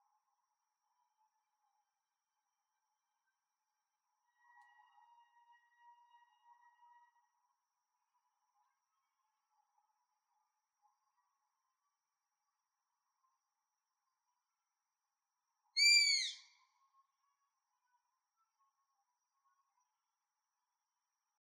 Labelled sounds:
Striped Owl (Asio clamator)
- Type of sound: call